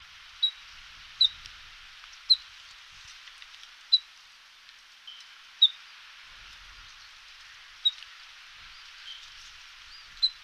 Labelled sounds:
Abert's Towhee (Melozone aberti)
- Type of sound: call
- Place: Salton Sea, CA, United States
- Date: 2007-02-14 10:45
- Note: ID certainty 100%. (Archiv. tape 500 side A track 63 seq. A)